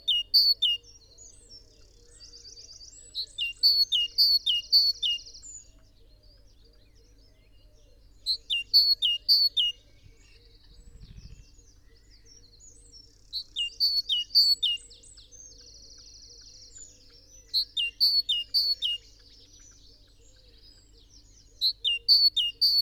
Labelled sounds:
Great Tit (Parus major)
- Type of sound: song
- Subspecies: newtoni
- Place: Ryedale District, (near Helperthorpe), North Yorkshire, England, United Kingdom
- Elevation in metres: 80
- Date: 2019-04-03 06:04